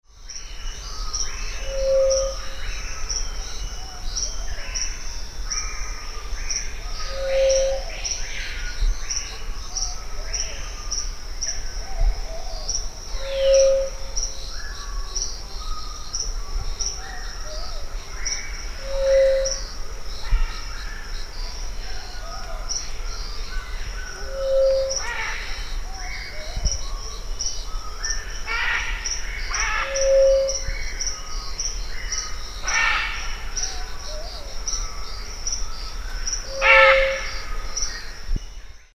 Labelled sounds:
Grey-fronted Dove (Leptotila rufaxilla)
- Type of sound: Song
- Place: ARCC, Madre de Dios, Peru
- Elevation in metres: 150
- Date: 2009-09-29 16:10